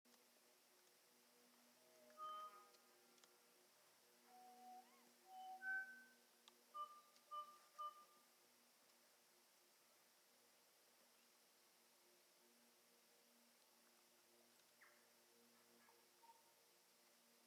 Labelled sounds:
North Island Kokako (Callaeas wilsoni)
- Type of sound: song
- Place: Waitakere Ranges, West Auckland, New Zealand
- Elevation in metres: 50
- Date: 2015-10-09 10:23
- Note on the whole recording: Recorded in the Forest and Bird - Ark in the Park open sanctuary in the Cascades Kauri Park, Waitakere Ranges. Birds are known as Maurice and Kowhai